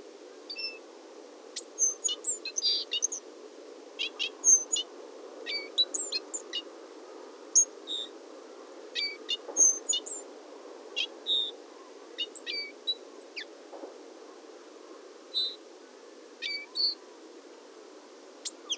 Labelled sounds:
Corsican Finch (Carduelis corsicana)